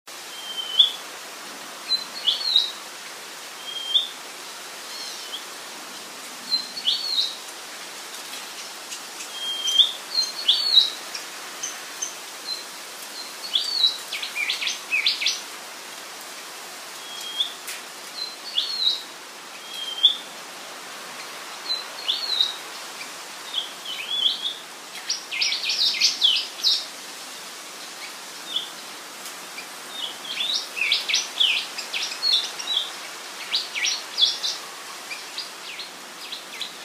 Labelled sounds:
Rufous Whistler (Pachycephala rufiventris)
- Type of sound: song
- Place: Broome Bird Observatory, Western Australia, Australia
- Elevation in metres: 20
- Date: 2015-04-08 10:42
- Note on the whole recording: Calling near bird baths